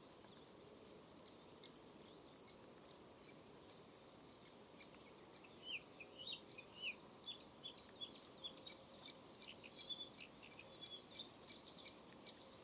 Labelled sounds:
Bluethroat (Luscinia svecica)
- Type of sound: song